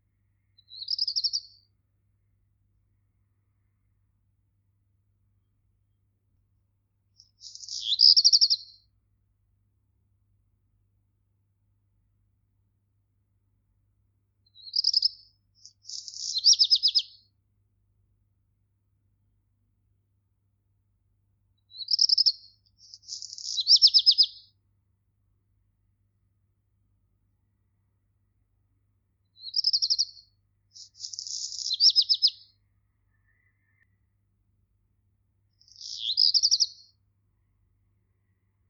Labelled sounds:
Black Redstart (Phoenicurus ochruros)
- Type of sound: song